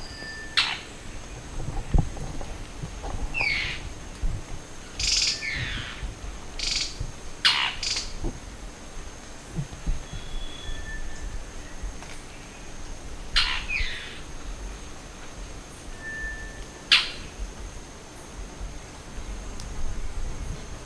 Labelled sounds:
Buff-throated Foliage-gleaner (Automolus ochrolaemus)